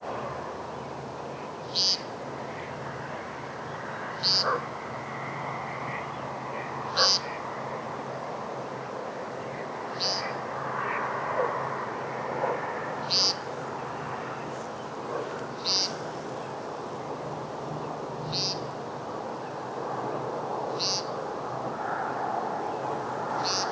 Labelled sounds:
American Woodcock (Scolopax minor)
- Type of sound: peent
- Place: South Burlington, Chittenden, Vermont, United States
- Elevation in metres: 100
- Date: 2013-04-08 19:45
- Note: decent recording except for the highway noise and the barking dog in the background